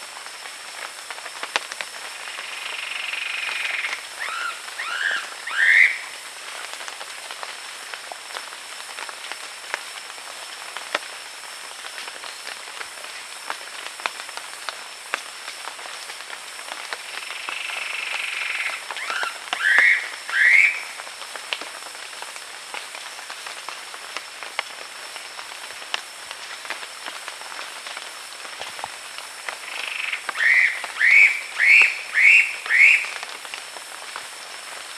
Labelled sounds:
Cryptic Treehunter (Cichlocolaptes mazarbarnetti)